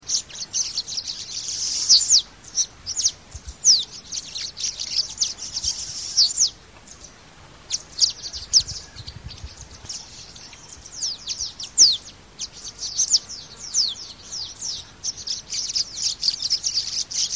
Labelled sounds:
Blue-and-white Swallow (Pygochelidon cyanoleuca)
- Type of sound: call, song
- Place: Apa Apa, near Chulumani, La Paz, Bolivia
- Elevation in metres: 2000
- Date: 1999-08-07 8:07
- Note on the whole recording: Five birds perched closely together near the nest entrances. At 2300 m